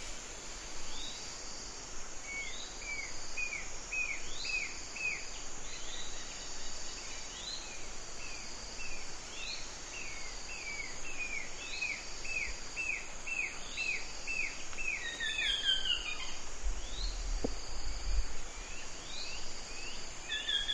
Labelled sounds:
Ihering's Antwren (Myrmotherula iheringi)
- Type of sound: song